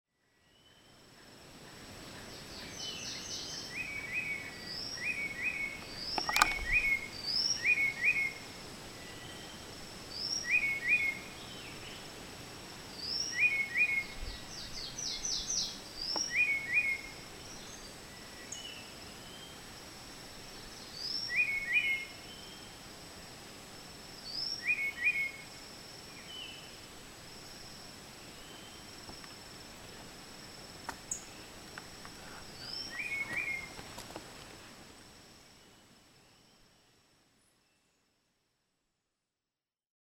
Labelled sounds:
White-breasted Wood Wren (Henicorhina leucosticta)
- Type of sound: song
- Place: Montaña La Estrechura o Crudeza, Guata, Olancho, Honduras
- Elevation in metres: 1400
- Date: 2013-05-03 06:00